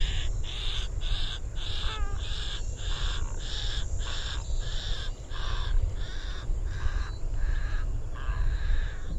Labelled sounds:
Little Blue Heron (Egretta caerulea)
- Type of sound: call
- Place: Minatitlan, refineria de SAnta Alejandrina, Veracruz, Mexico
- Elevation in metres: 40
- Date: 2015-07-27 08:00
- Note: Immature bird